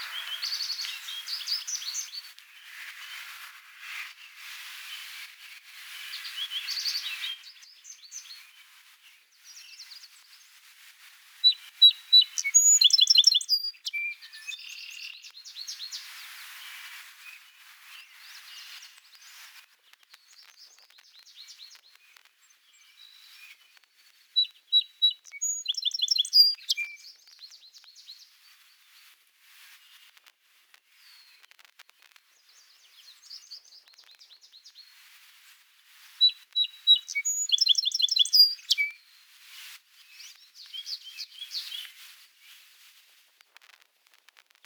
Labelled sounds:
Song Sparrow (Melospiza melodia)
- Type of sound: song